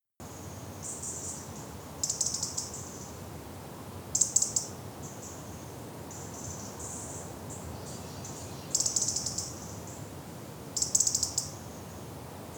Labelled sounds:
European Robin (Erithacus rubecula)
- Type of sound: call
- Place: Vila Nova de Cacela (near Tavira), Vila Real de Santo António, Faro, Portugal
- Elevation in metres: 0
- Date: 2018-11-30 17:30
- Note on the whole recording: Anas platyrhynchos at 0:58